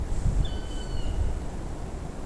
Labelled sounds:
Black Woodpecker (Dryocopus martius)
- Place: Kapellen, Antwerpen, Vlaams Gewest, Belgium
- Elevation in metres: 10
- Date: 2020-11-21 11:30